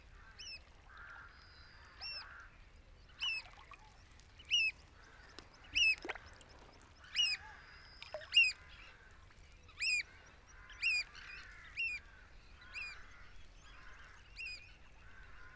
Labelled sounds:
Eurasian Oystercatcher (Haematopus ostralegus)
- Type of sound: call, flight call
- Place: Hirsholmene, Frederikshavn, Denmark
- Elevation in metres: 0
- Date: 2022-06-04 10:05